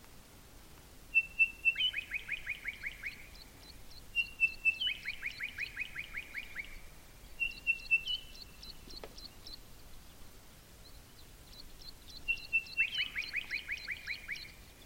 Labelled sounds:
Bokmakierie (Telophorus zeylonus)
- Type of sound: song